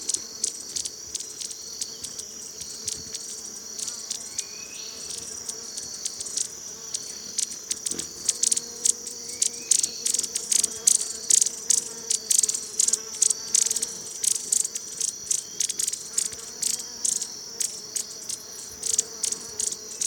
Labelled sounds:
Violet-headed Hummingbird (Klais guimeti)
- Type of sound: flight call
- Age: adult
- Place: Plataforma, San Martin, Peru
- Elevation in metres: 1600
- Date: 2022-11-08 17:00